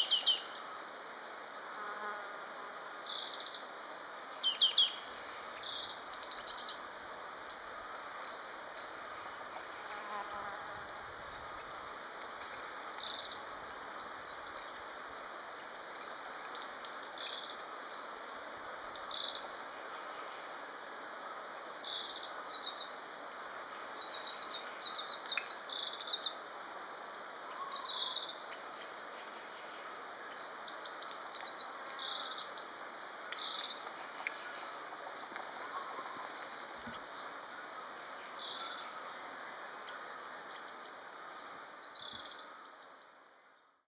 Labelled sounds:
Fire-capped Tit (Cephalopyrus flammiceps)